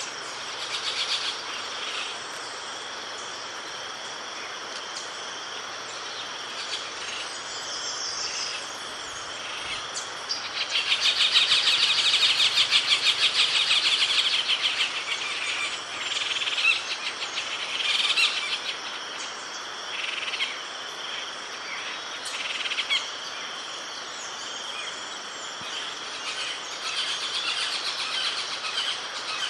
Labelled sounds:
Yellow-tufted Woodpecker (Melanerpes cruentatus)
- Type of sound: song